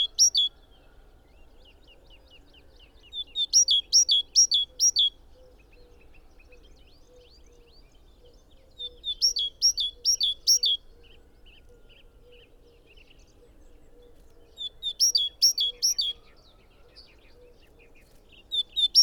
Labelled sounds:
Great Tit (Parus major)
- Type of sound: call